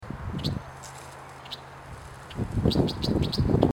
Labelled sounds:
Tawny Grassbird (Cincloramphus timoriensis)
- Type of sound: call
- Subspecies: alisteri
- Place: Banora Point, New South Wales, Australia
- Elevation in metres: 0
- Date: 2014-06-30 12:00
- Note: A bird calling from long grass and bushes